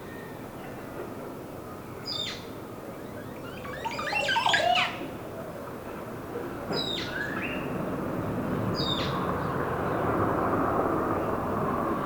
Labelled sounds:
Montezuma Oropendola (Psarocolius montezuma)
- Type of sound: song